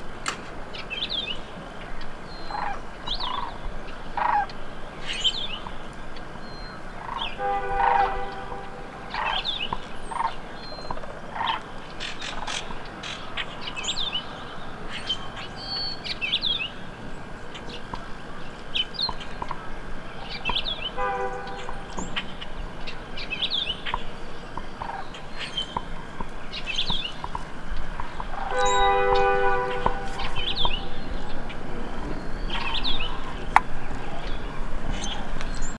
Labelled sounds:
Purple Finch (Haemorhous purpureus)
- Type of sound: call